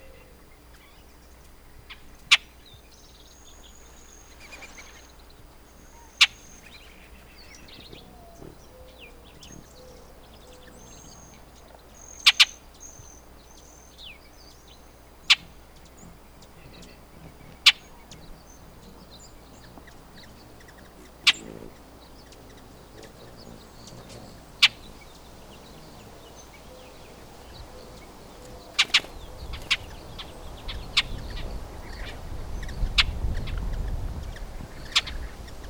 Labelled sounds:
Scott's Oriole (Icterus parisorum)
- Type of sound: call